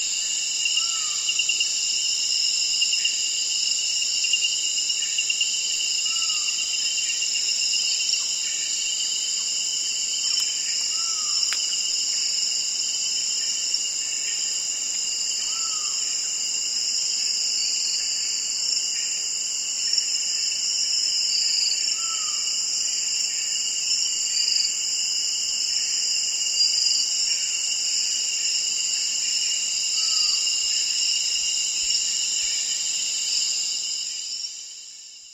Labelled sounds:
Sandy Scops Owl (Otus icterorhynchus)
- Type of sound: song
- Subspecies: icterorhynchus
- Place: Parc National de la Forêt de Taï, Ivory Coast
- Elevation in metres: 130
- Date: 2018-04-15 19:00
- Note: In primary forest. First identified from XC99657, then from Chappuis CDs, and finally ID confirmed by Ron Demey